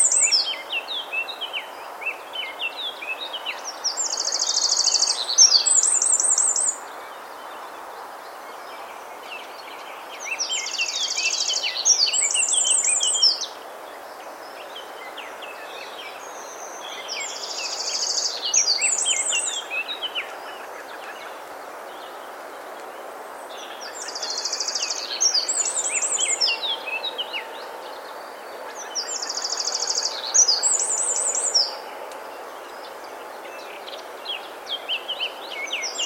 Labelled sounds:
Eurasian Wren (Troglodytes troglodytes)